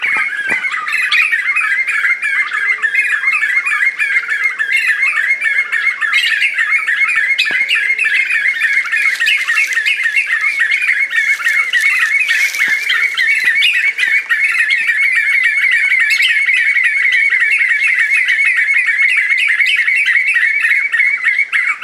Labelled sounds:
Black-fronted Nunbird (Monasa nigrifrons)
- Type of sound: song
- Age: adult
- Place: Indiara, Goiás, Brazil
- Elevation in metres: 700
- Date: 2021-07-30 7:49